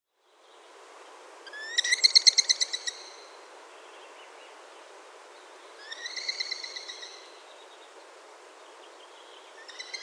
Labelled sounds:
Merlin (Falco columbarius)
- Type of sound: call
- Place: Älvdalen Municipality, Dalarna County, Sweden
- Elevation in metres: 700
- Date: 2022-05-29 09:30